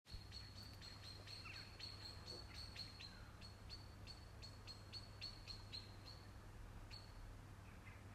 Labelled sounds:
Common Blackbird (Turdus merula)
- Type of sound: alarm call
- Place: Breda, Breda, Noord-Brabant, Netherlands
- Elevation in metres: 0
- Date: 2022-06-24 20:00